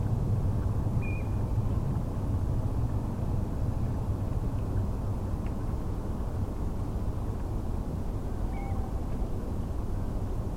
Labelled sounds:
European Golden Plover (Pluvialis apricaria)
- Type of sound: nocturnal flight call
- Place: Fléron, Liège, Wallonie, Belgium
- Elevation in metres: 200
- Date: 2022-03-21 02:00